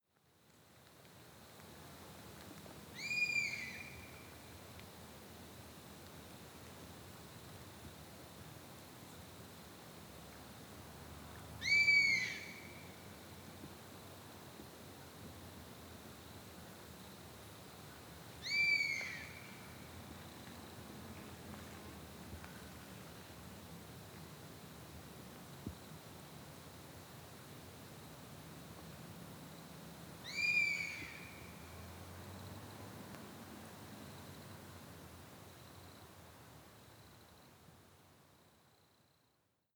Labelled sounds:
European Honey Buzzard (Pernis apivorus)
- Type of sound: flight call
- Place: Naturpark Stromberg-Heuchelberg, Baden-Württemberg, Germany
- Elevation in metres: 380
- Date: 2017-08-13 16:51